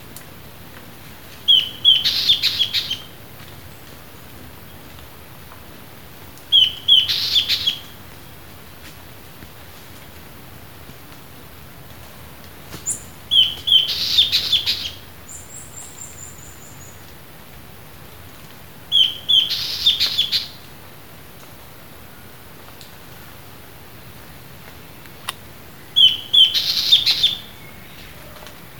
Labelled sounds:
Klages's Antbird (Drymophila klagesi)
- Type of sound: song
- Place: RNA Hormiguero de Torcoroma, Ocaña, Norte de Santander, Colombia
- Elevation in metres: 1600
- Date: 2019-11-19 07:00